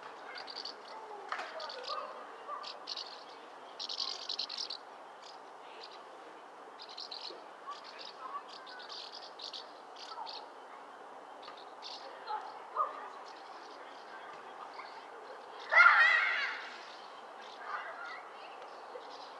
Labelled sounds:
Common House Martin (Delichon urbicum)
- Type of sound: flight call